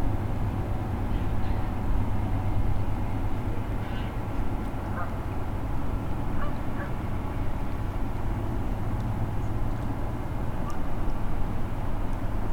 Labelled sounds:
Canada Goose (Branta canadensis)
- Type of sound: call